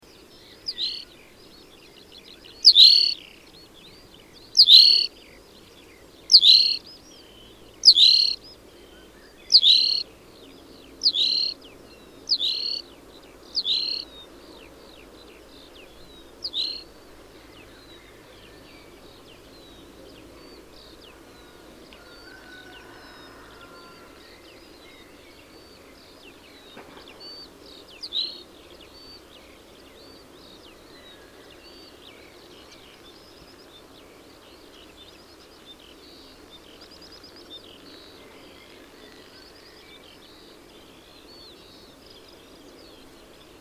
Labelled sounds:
Tawny Pipit (Anthus campestris)
- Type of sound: call, song
- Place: Gmina Różan (near Różan), makowski, mazowieckie, Poland
- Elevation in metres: 110
- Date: 2012-05-13 12:35